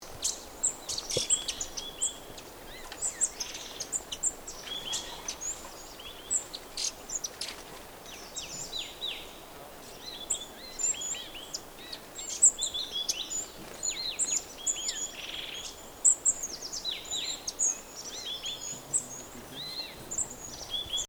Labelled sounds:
Yellow-browed Tit (Sylviparus modestus)
- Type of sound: song
- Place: Lama Camp, Arunachal Pradesh, India
- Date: 2009-02-14
- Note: High-pitched calls from small roadside trees